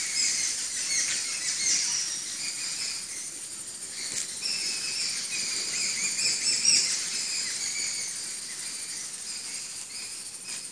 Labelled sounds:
Jungle Babbler (Argya striata)
- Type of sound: call